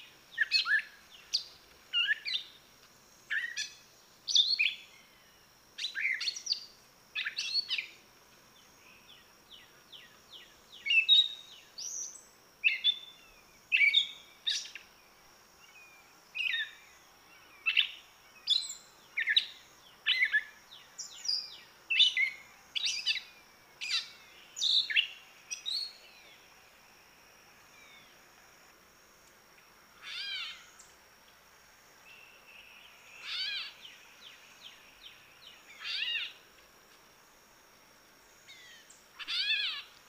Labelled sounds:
Grey Catbird (Dumetella carolinensis)